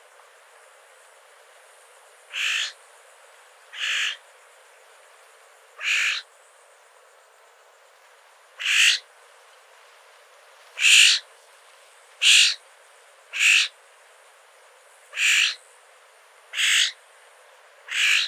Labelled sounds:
Florida Scrub Jay (Aphelocoma coerulescens)
- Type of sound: call